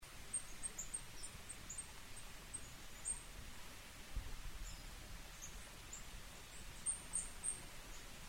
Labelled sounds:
Star-chested Treerunner (Margarornis stellatus)
- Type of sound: call
- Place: Galapagos Road, El Cairo / San Jose del Palmar, Valle del Cauca / Choco, W Andes, Colombia
- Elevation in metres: 1975
- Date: 2011-07-20 13:00
- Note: At least 6 individuals traveling in a mixed flock with Green-and-black Fruiteater [Pipreola riefferii], Orange-breasted Fruiteater [Pipreola jucunda], Sepia-brown [Sharpe's] Wren [Cinnycerthia olivascens] & Tricolored Brush-Finch [Atlapetes tricolor]